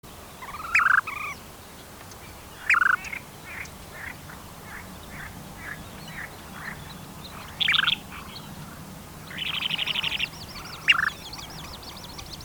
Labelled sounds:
Kentish Plover (Charadrius alexandrinus)
- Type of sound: call
- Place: Karaulbazar District, Bukhara Province, Uzbekistan
- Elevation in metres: 220
- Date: 2014-05-08 06:00